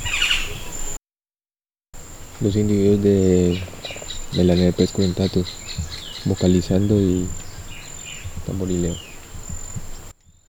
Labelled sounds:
Yellow-tufted Woodpecker (Melanerpes cruentatus)